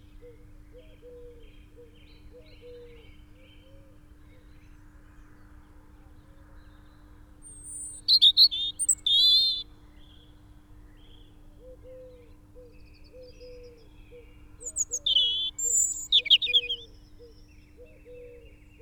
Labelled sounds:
European Robin (Erithacus rubecula)
- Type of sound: song